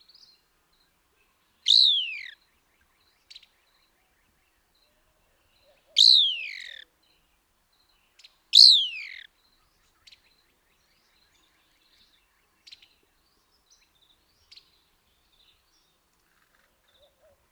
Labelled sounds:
Couch's Kingbird (Tyrannus couchii)
- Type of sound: call